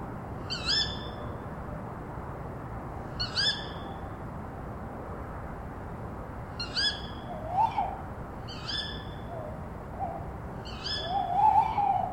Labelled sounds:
Tawny Owl (Strix aluco)